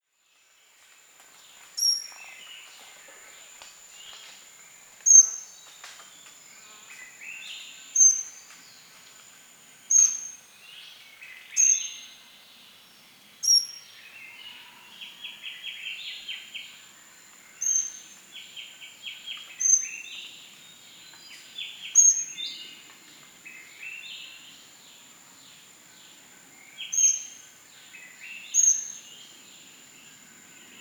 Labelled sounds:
Oriental Dwarf Kingfisher (Ceyx erithaca)
- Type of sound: call
- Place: Khlong Mon Substation, Khlong Saeng Wildlife Sanctuary, Suratthani Province, Thailand
- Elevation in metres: 100
- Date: 2016-03-12 07:05
- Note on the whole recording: Perched on liana in bamboo 5m away - began calling just after conclusion of 10min point count. Not able to discern sub-species